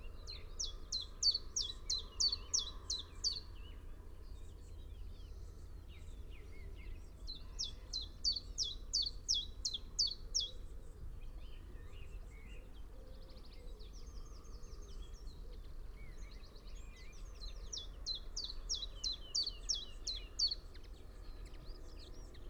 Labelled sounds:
Common Chiffchaff (Phylloscopus collybita)
- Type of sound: song